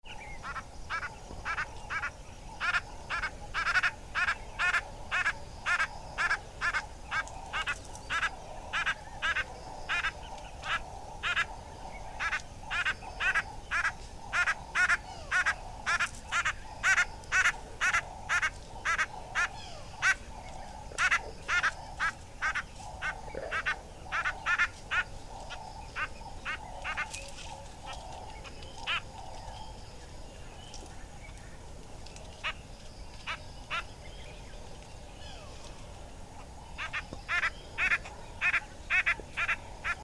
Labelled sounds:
Terrestrial Brownbul (Phyllastrephus terrestris)
- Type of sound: call
- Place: South Luangwa National Park Kapamba, Zambia
- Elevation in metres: 510
- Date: 2006-09-15 05:45